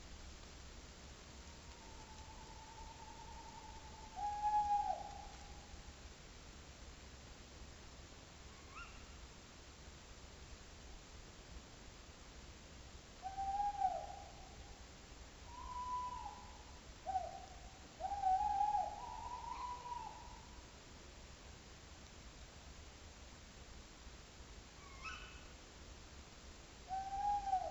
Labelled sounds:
Tawny Owl (Strix aluco)
- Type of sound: song
- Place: Bratislava, Bratislava IV, Bratislava Region, Slovakia
- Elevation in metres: 460
- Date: 2019-02-17 21:00